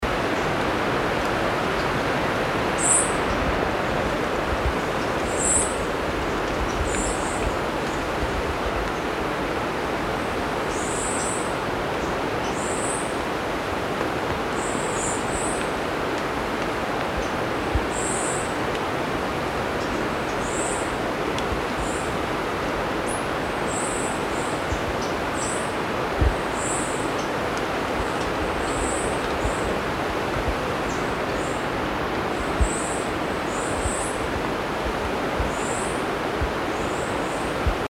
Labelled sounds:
Yellow-whiskered Bush Tanager (Chlorospingus parvirostris)
- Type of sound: call
- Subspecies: huallagae
- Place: Zamora-Chinchipe: Reserva Tapichalaca, near Q. Cristopher Parson, Ecuador
- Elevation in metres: 1950
- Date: 2004-02-06 07:00